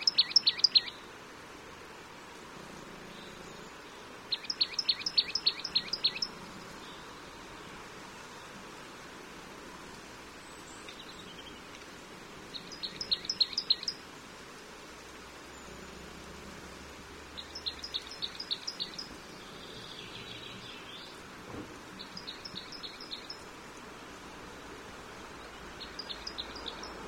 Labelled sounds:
Marsh Tit (Poecile palustris)
- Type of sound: song